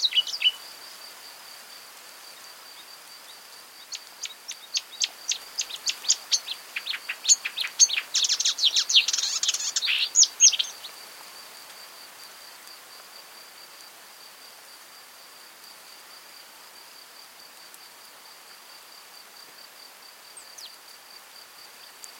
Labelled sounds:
Marsh Warbler (Acrocephalus palustris)
- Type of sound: song